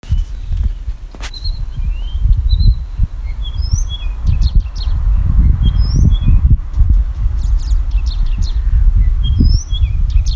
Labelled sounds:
Blyth's Reed Warbler (Acrocephalus dumetorum)
- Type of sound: song
- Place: Fedje, Fedje, Vestland, Norway
- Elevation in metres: 5
- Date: 2020-06-01 14:00
- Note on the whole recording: Bird singing from a big bush at the edge of a garden. I was not able to spot it. Sang guite a lot before it proably disappeared . A common white troat was near by